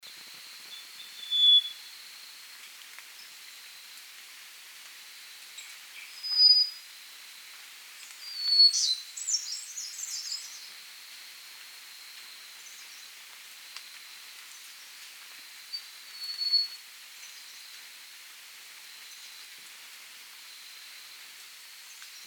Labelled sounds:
Rufous-headed Tailorbird (Phyllergates heterolaemus)
- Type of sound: song
- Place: New Bataan, Compostela Valley, Davao Region, Philippines
- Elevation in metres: 1100
- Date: 2020-02-11 07:32